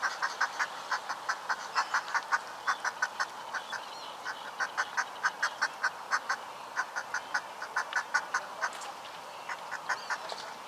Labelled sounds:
Northern Fulmar (Fulmarus glacialis)
- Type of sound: call
- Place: Arnarstapi, Western Region, Iceland
- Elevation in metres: 10
- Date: 2018-07-14 11:00